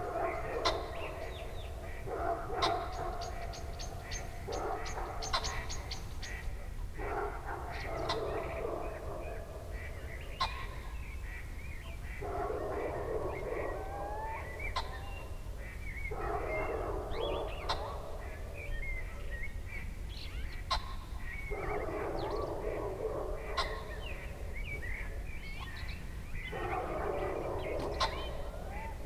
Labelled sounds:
Little Owl (Athene noctua)
- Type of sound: call